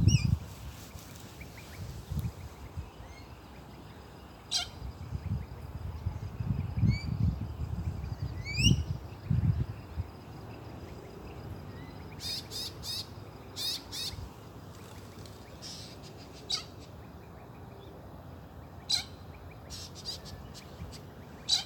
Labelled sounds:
Galah (Eolophus roseicapilla)
- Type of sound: alarm call